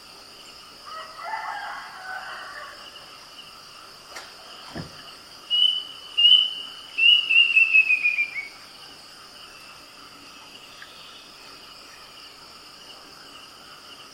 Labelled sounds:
Plaintive Cuckoo (Cacomantis merulinus)
- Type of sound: song